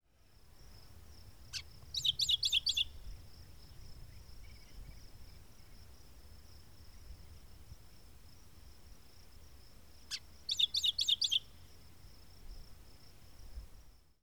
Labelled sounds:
Canyon Towhee (Melozone fusca)
- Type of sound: song
- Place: Carrizo Canyon, Baca County, Colorado, United States
- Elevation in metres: 1500
- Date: 2016-06-09 19:01
- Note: Singing from juniper near the top of the tree in a wet canyon area